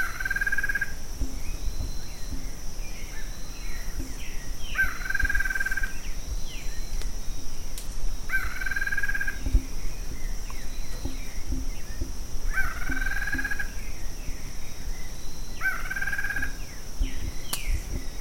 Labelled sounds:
Black-crowned Antshrike (Thamnophilus atrinucha)
- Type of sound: alarm call